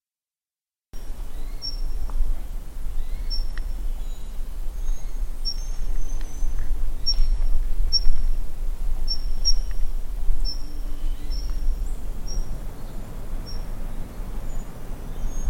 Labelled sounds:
Bluish Flowerpiercer (Diglossa caerulescens)
- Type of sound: metallic call
- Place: La Sofia road, Sucumbios, Ecuador
- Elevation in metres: 2440
- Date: 2012-03-28 07:19